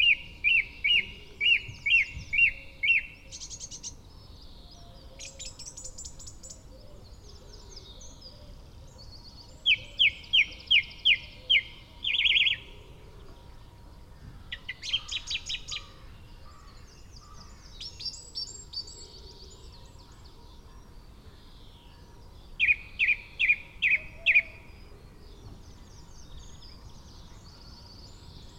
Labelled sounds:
Song Thrush (Turdus philomelos)
- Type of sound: song